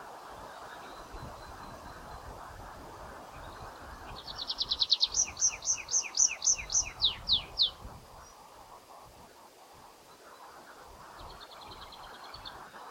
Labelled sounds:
Semicollared Flycatcher (Ficedula semitorquata)
- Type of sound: song